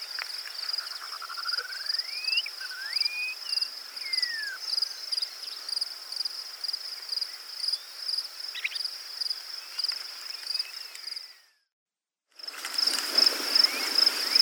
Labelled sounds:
Upland Sandpiper (Bartramia longicauda)